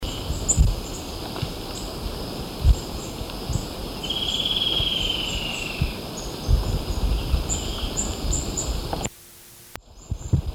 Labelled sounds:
Yellow-breasted Antwren (Herpsilochmus axillaris)
- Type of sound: call, duet, calls
- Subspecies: aequatorialis
- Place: Morona-Santiago: w-slope Cord. de Cutucú, Ecuador
- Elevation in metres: 1680
- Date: 2002-08-19 11:20